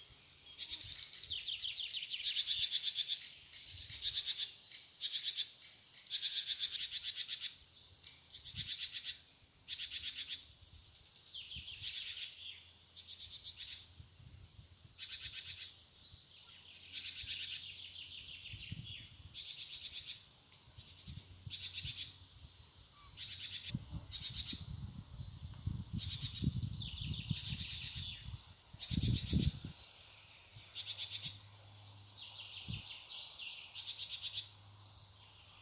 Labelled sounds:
Great Tit (Parus major)
- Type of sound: alarm call